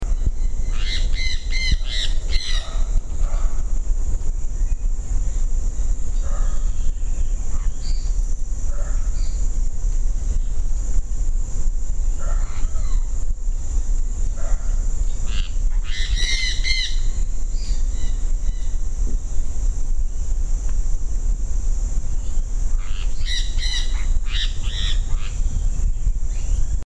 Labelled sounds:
Jandaya Parakeet (Aratinga jandaya)
- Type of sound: call
- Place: Brazil Alto Alegre do Pindaré, Maranhao, Brazil
- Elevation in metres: 20
- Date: 2011-07-21 07:30